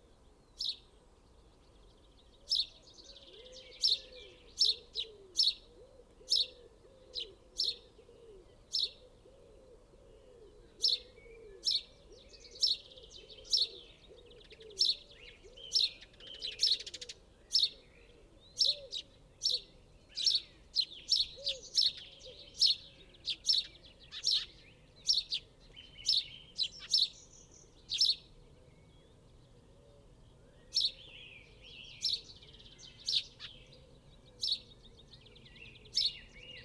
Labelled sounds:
House Sparrow (Passer domesticus)
- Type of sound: call